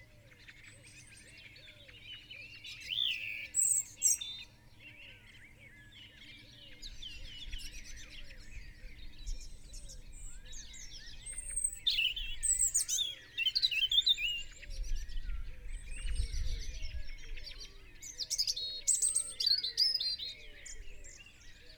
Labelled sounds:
European Robin (Erithacus rubecula)
- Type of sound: song